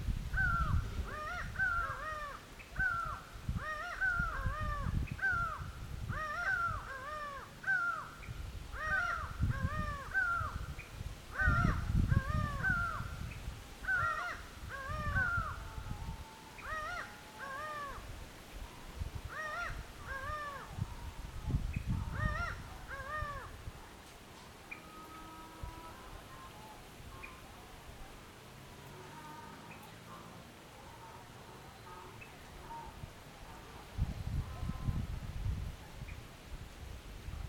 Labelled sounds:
Laughing Falcon (Herpetotheres cachinnans)